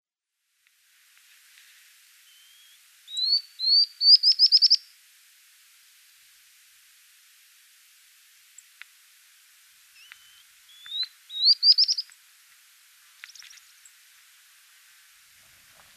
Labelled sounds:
Ochre-browed Thistletail (Asthenes coryi)
- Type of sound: call, song
- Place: Pico El Aguila area, Merida, Venezuela
- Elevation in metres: 4000
- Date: 2007-08-10
- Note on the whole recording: First song, then calls